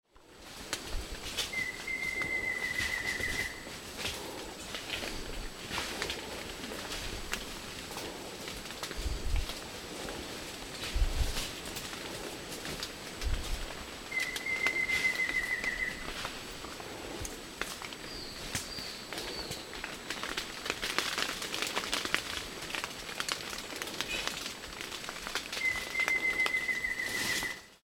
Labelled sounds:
Mayan Antthrush (Formicarius moniliger)
- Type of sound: song
- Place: Montaña La Estrechura o Crudeza, Guata, Olancho, Honduras
- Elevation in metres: 1400
- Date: 2013-05-02 07:00